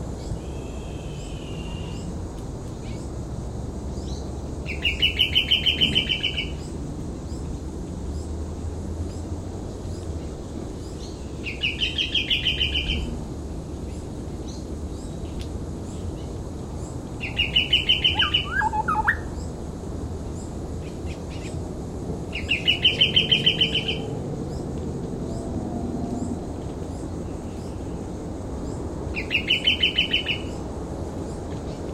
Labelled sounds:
Dusky Antbird (Cercomacroides tyrannina)
- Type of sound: call